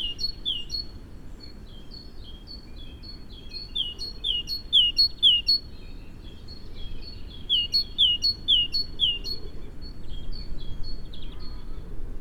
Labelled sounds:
Great Tit (Parus major)
- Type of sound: song